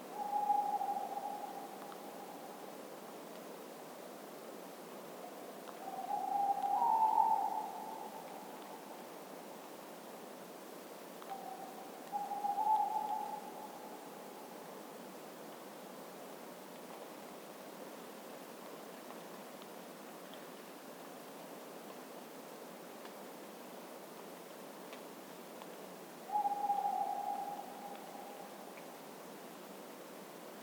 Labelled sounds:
Tawny Owl (Strix aluco)
- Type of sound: song